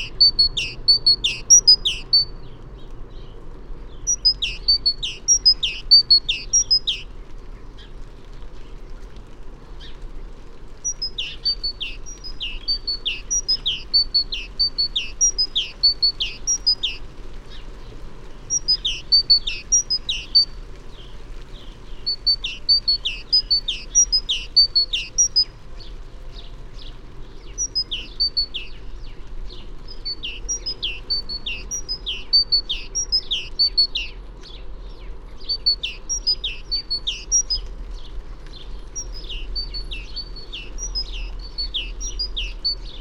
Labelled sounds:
Great Tit (Parus major)
- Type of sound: song